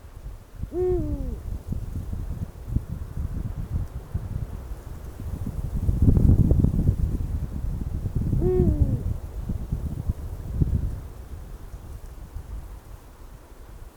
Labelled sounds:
Eurasian Eagle-Owl (Bubo bubo)
- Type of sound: song